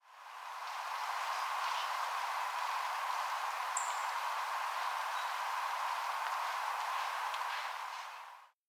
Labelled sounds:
Song Thrush (Turdus philomelos)
- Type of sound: nocturnal flight call
- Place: Stockholm, Stockholm Municipality, Stockholms län, Sweden
- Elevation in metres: 40
- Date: 2020-09-24 22:00